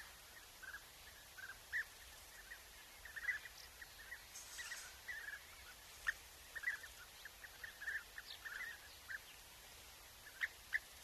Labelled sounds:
European Bee-eater (Merops apiaster)